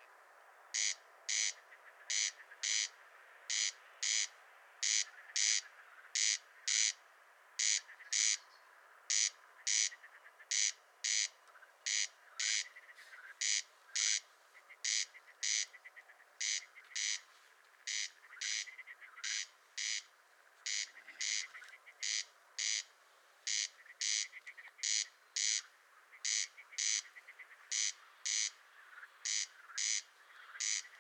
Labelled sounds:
Corn Crake (Crex crex)
- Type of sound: song